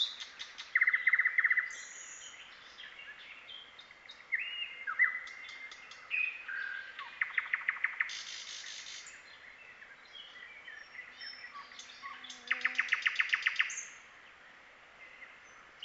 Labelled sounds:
Thrush Nightingale (Luscinia luscinia)
- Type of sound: song